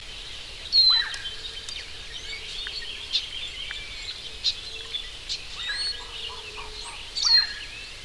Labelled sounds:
Black-headed Siskin (Spinus notatus)
- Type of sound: call
- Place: Cerro de San Juan, Nayarit, Mexico
- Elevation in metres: 1000
- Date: 2002-04-06 09:30
- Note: ID certainty 90%. (Archiv. tape 147 side A track 35 seq. A)